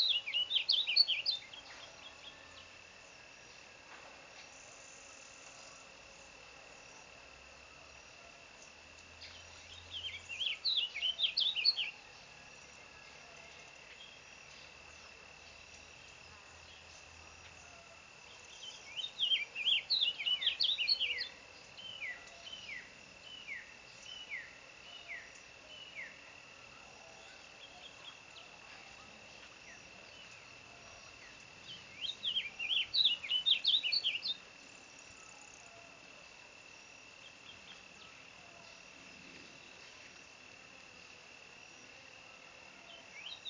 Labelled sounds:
Grey-crowned Yellowthroat (Geothlypis poliocephala)
- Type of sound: song